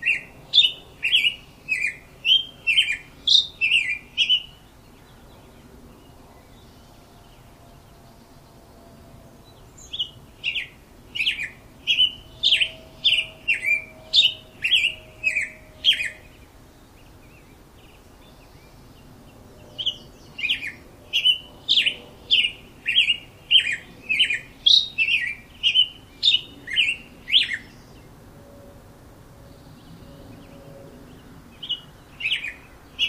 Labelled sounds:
Black-headed Grosbeak (Pheucticus melanocephalus)
- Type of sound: song